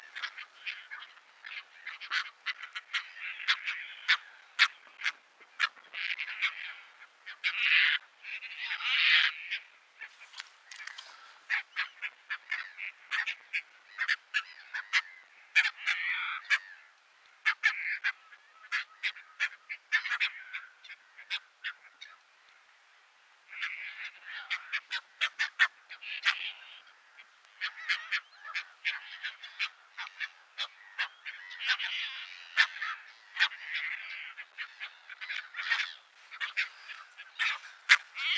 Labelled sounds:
Caspian Tern (Hydroprogne caspia)
- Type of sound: alarm call, call
- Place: Ille de Jata, Guinea-Bissau
- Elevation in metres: 0
- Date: 2020-01-16 08:19